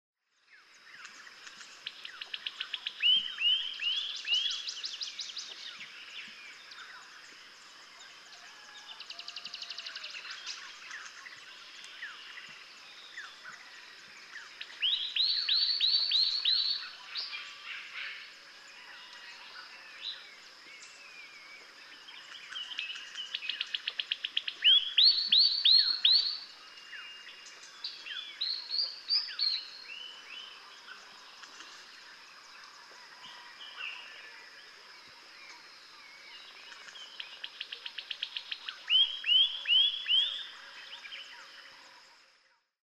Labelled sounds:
Red-faced Cisticola (Cisticola erythrops)
- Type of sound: song
- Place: Chiengi-Kaputa road, Luapula province, Zambia
- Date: 2016-09-20 07:00